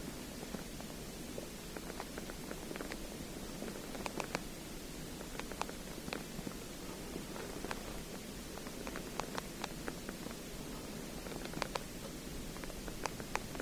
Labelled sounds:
Ural Owl (Strix uralensis)
- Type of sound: song